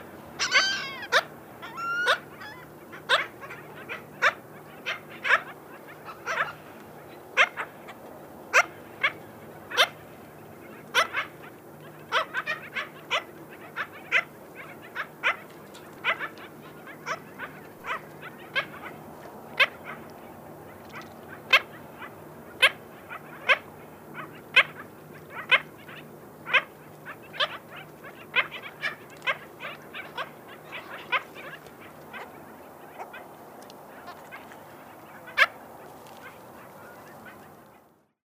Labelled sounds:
Black Skimmer (Rynchops niger)